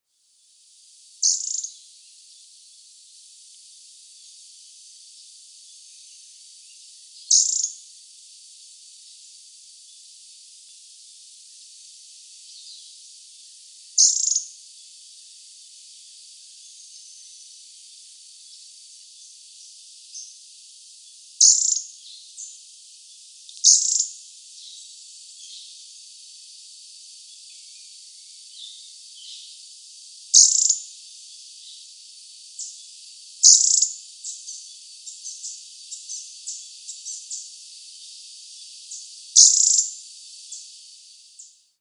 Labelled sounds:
Cinnamon Flycatcher (Pyrrhomyias cinnamomeus)
- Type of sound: song
- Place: Rancho Grande, PN Henry Pittier, Venezuela
- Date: 2004-02-28